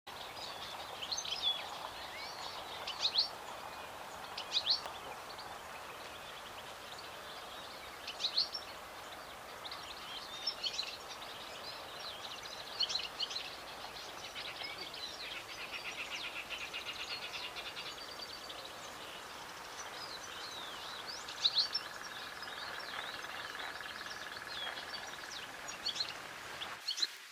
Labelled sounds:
European Goldfinch (Carduelis carduelis)
- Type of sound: call
- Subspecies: parva
- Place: charca de diego puertas, los palacios, sevilla, andalucía, Spain
- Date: 2015-05-20
- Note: Los jilgueros de la subespecie parva son más pequeños y menos vistosos que otras razas europeas pero su canto es más melodioso. Esta charca fue causada por unas estracciones de grava que pusieron al descubierto una surgencia de agua. El lugar, posteriormente, fue colonizado por un gran tarajal y se formó una colonia de ardéidos, sobre todo Bubulcu Ibis, Nicticorax Nicticorax y Egretta Garzetta. Antaño la charca estaba rodeada de olivares y viñedos donde habitaba una gran población de Cercotrichas Galactotes, pero hoy día esos cultivos han sido sustituídos por algodón sobre todo. Además han aparecido casas y chalés en la zona dando como resultado una degradación del entorno